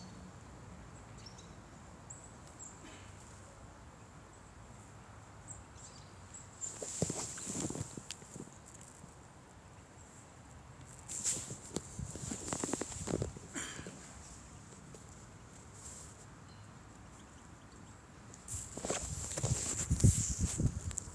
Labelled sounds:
European Goldfinch (Carduelis carduelis)